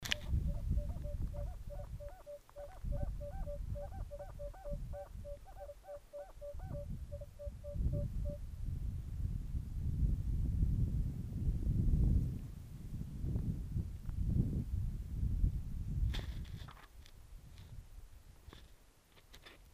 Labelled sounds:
Whiskered Screech Owl (Megascops trichopsis)
- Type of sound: song
- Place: Sunnyside Rd, Cochise County, Arizona, United States
- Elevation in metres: 1800
- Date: 2016-04-09 19:30